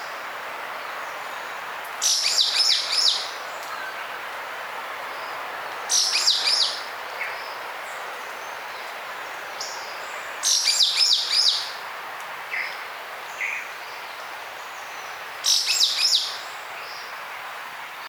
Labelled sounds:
Yellow-green Grosbeak (Caryothraustes canadensis)
- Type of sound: song